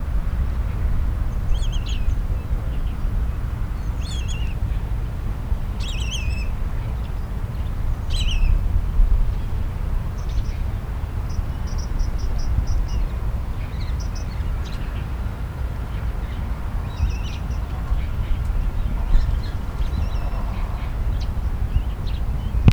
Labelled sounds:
Caspian Tern (Hydroprogne caspia)
- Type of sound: call, flight call
- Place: 台南將軍馬沙溝, Taiwan
- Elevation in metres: 0
- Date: 2023-12-30 08:59